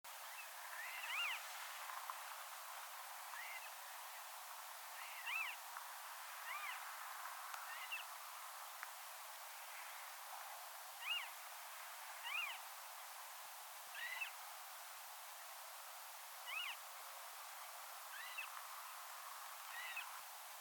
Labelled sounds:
Western Marsh Harrier (Circus aeruginosus)
- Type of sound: flight call
- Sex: female, male
- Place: Marennes-Hiers-Brouage, Charente-Maritime, Nouvelle-Aquitaine, France
- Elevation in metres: 0
- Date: 2021-03-06 16:30